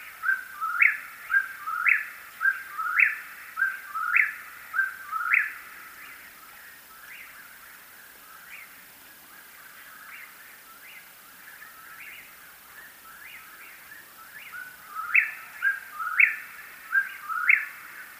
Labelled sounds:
Eastern Whip-poor-will (Antrostomus vociferus)